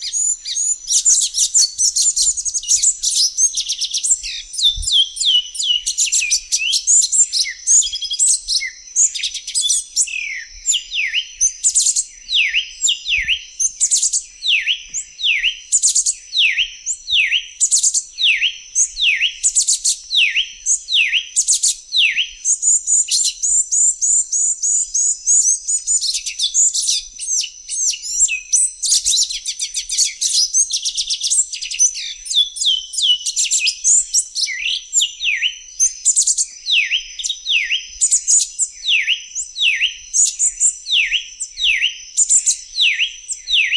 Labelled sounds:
Ochre-breasted Tanager (Chlorothraupis stolzmanni)
- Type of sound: song